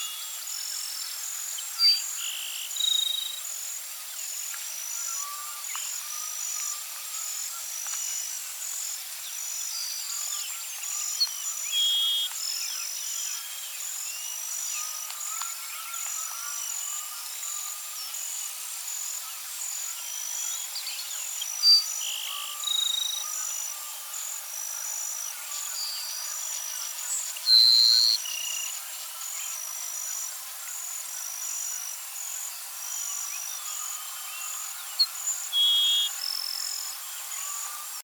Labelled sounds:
Grassland Sparrow (Ammodramus humeralis)
- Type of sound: song